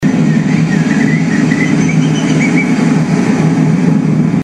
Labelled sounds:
Hudsonian Whimbrel (Numenius hudsonicus)
- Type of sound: call
- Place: Cabo de la Vela (Guajira), Colombia
- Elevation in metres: 100
- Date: 2005-07-09 08:00